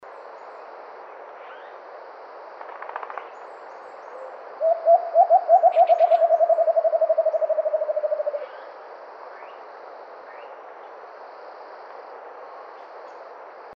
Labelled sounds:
White-eared Brown Dove (Phapitreron leucotis)
- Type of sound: song
- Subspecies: brevirostris
- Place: Near waterfall trail, Samar National Park, Eastern Visayas, Philippines
- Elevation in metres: 190
- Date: 2020-02-26 09:27